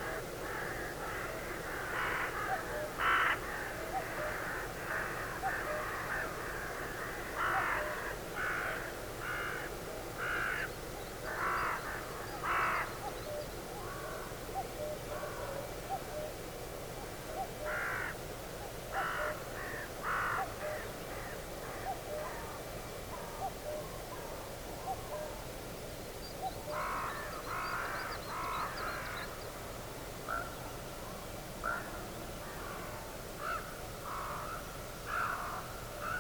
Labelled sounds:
Carrion Crow (Corvus corone)
- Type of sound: call